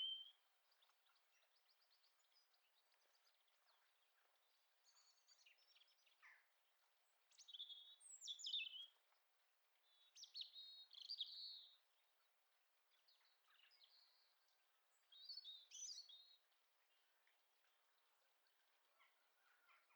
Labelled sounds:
European Robin (Erithacus rubecula)
- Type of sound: song